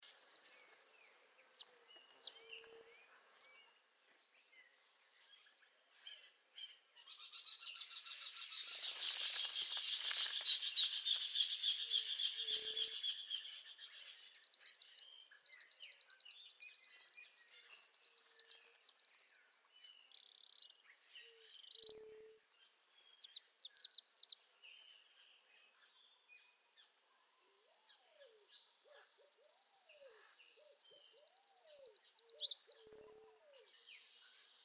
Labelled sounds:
White-throated Kingbird (Tyrannus albogularis)
- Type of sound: call
- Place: Barba Azul Nature Reserve, Beni, Bolivia
- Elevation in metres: 150
- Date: 2021-11-15 15:32